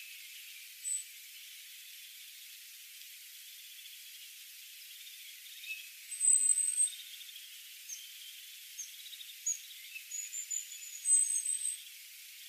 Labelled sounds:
Common Firecrest (Regulus ignicapilla)